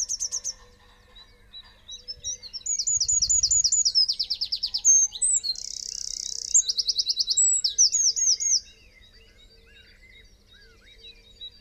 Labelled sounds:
Eurasian Wren (Troglodytes troglodytes)
- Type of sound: song